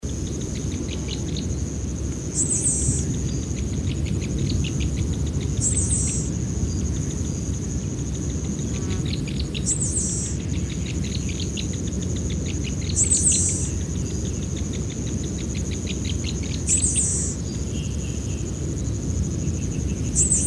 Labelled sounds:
Crimson-breasted Finch (Rhodospingus cruentus)
- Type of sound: song
- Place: Guayas: 3 km E Pacoa Beach, Ecuador
- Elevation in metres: 10
- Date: 2003-02-16